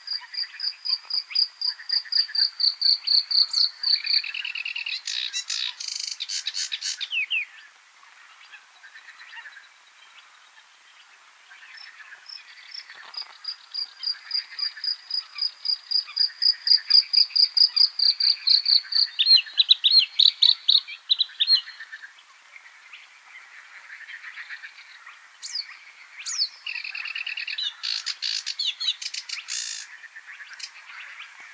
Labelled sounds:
Bluethroat (Luscinia svecica)
- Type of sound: song